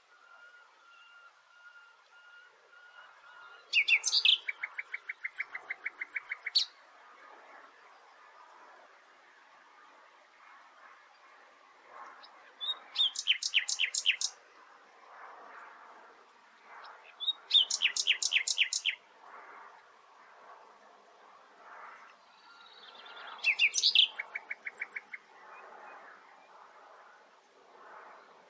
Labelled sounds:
Common Nightingale (Luscinia megarhynchos)
- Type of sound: song